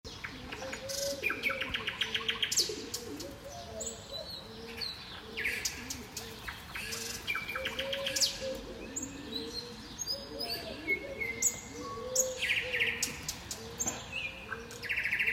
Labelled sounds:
Thrush Nightingale (Luscinia luscinia)
- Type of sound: song
- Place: Turkey Batıkent, Tepebaşı, Eskişehir, Turkey
- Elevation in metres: 800
- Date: 2022-05-03 08:30